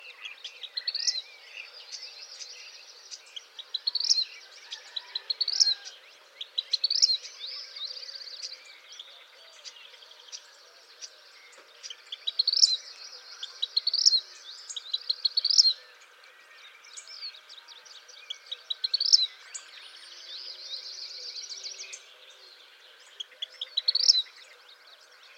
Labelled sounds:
Vermilion Flycatcher (Pyrocephalus obscurus)
- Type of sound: song
- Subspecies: flammeus
- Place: Arivaca, Pima County, Arizona, United States
- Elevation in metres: 1100
- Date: 2020-05-25 05:26